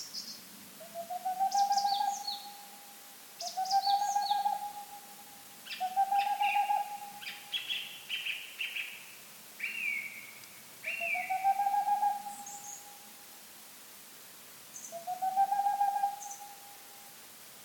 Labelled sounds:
Boreal Owl (Aegolius funereus)
- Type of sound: song